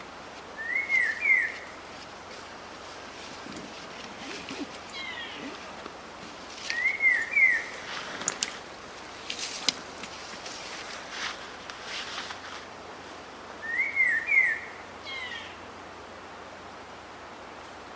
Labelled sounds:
Slate-colored Grosbeak (Saltator grossus)
- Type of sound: song